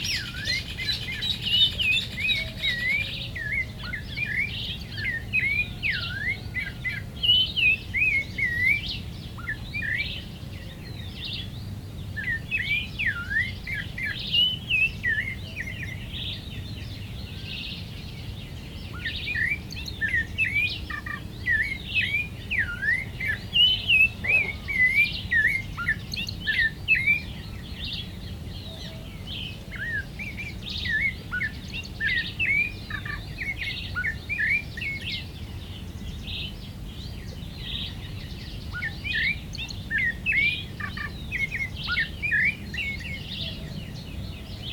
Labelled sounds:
Rufous-bellied Thrush (Turdus rufiventris)
- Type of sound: song
- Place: Victoria, Entre Ríos, Argentina
- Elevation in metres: 10
- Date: 2019-12-02 19:30